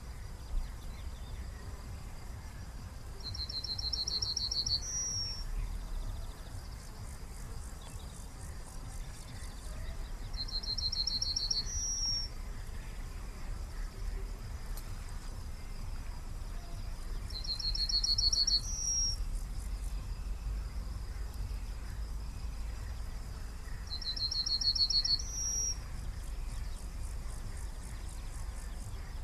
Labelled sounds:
Yellowhammer (Emberiza citrinella)
- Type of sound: song